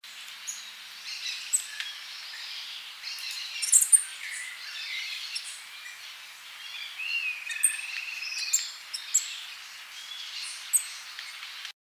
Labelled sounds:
Plain-colored Tanager (Tangara inornata)
- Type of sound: call
- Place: Parque Metropolitano, Panama
- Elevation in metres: 100
- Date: 2010-04-13